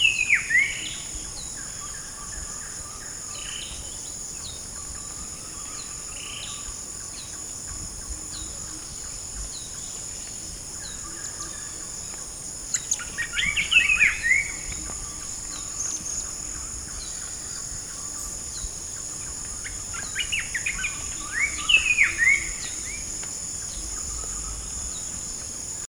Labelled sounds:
Common Iora (Aegithina tiphia)
- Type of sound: song